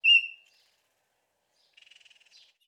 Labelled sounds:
Baltimore Oriole (Icterus galbula)
- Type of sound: call
- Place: Toronto, Toronto Division, Ontario, Canada
- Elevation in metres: 120
- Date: 2021-05-16 08:00